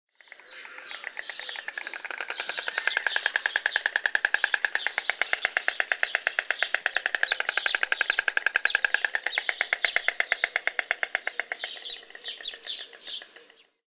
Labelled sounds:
White Stork (Ciconia ciconia)
- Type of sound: bill clappering
- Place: São João Baptista, Castelo de Vide, Portalegre, Portugal
- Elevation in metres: 320
- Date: 2018-05-07 11:30